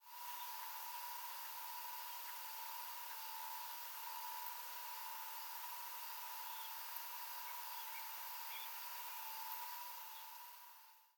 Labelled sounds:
Dunlin (Calidris alpina)
- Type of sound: nocturnal flight call
- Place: Cassen, Landes, Nouvelle-Aquitaine, France
- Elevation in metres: 50
- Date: 2020-08-11 04:27
- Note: high pas filter (2000 Hz, 12db), fade in fade out, amplification +15 db